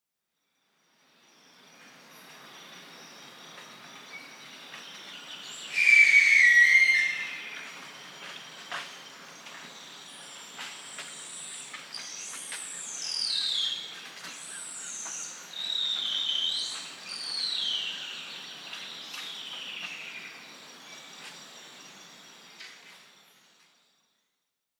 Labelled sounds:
Lesser Sooty Owl (Tyto multipunctata)
- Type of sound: call, song
- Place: Tully Falls National Park, Queensland, Australia
- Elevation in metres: 900
- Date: 2017-01-24 05:30
- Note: Screech and trilling at dawn